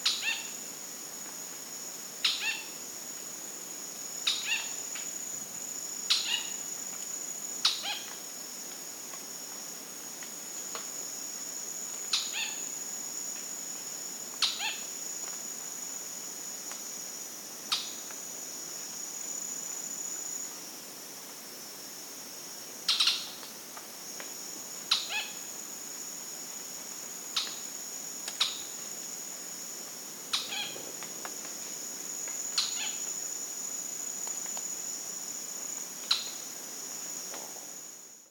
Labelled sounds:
Olive-backed Foliage-gleaner (Automolus infuscatus)
- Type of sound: call